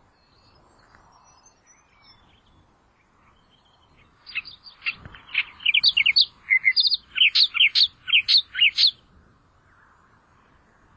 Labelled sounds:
Australian Reed Warbler (Acrocephalus australis)
- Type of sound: song